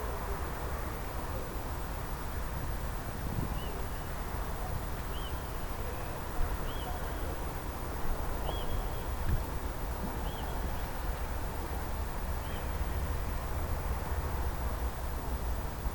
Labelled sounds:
Little Owl (Athene noctua)
- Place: Pontevedra (near Campelo), Pontevedra, Galicia, Spain
- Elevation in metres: 0
- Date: 2023-05-09 23:45